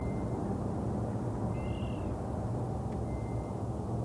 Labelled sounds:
Water Rail (Rallus aquaticus)
- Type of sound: call, nocturnal flight call
- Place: Driel, Overbetuwe, Gelderland, Netherlands
- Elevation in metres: 10
- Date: 2020-03-18 03:15